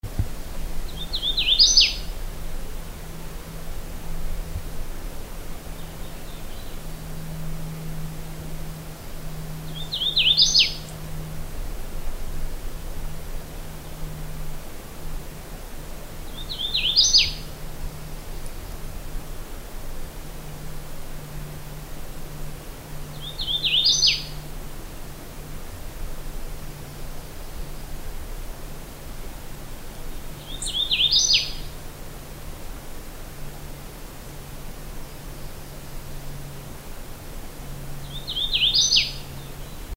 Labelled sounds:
Hooded Warbler (Setophaga citrina)
- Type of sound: song
- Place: Schoolhouse Gap Trail, Great Smoky Mountains National Park, Tennessee, United States
- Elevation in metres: 500
- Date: 2011-05-25